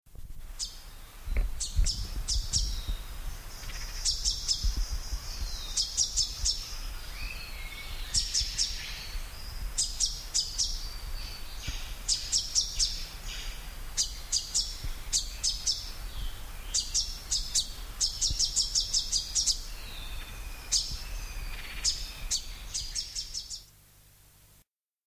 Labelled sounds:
Moreau's Sunbird (Cinnyris moreaui)
- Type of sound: call
- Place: Ndundulu, Udzungwa Mts, Iringa Region, Tanzania
- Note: Call notes, type1 normal, sounds like the song but which never begins